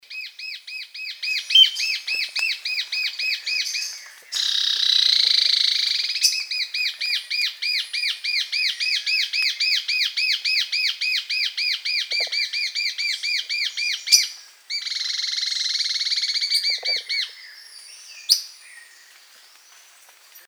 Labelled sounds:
Rufous-breasted Leaftosser (Sclerurus scansor)
- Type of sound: call, song
- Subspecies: cearensis
- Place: Serra de Baturité, Ceará, Brazil
- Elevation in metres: 800
- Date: 2013-01-15 06:00
- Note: Agitated response to playback from two birds in understory of humid montane forest. When seen, perched between ground and 3m up